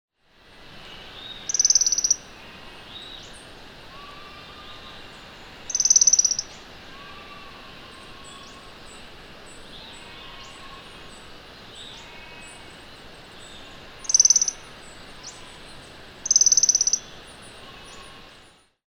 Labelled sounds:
Rufous-breasted Accentor (Prunella strophiata)
- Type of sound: call
- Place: Lokat Bangus (Little Bangus Valley), Jammu and Kashmir, India
- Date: 2019-06-27 15:38